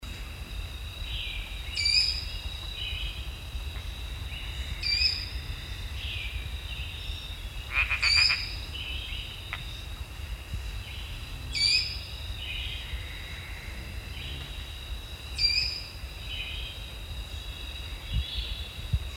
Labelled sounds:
Santa Marta Antpitta (Grallaria bangsi)
- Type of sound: call
- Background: Turdus flavipes (song)
- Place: Magdalena: San Lorenzo ridge, Sierra Nevada de Santa Marta, Colombia
- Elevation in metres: 1800
- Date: 2007-02-06 18:23
- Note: Humid forest. Krabbe (2008) cut 8. Tape reference: A 76-80